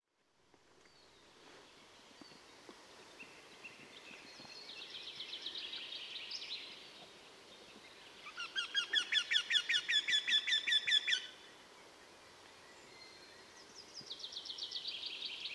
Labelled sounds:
Eurasian Wryneck (Jynx torquilla)
- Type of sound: song
- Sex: male
- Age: adult
- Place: Sandemar, Sweden
- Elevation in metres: 10
- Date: 2022-05-29 08:00
- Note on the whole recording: Two males singing on territory in close proximity